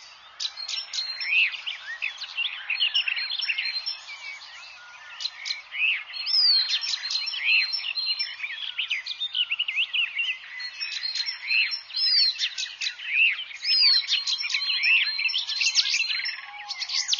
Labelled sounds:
Blyth's Reed Warbler (Acrocephalus dumetorum)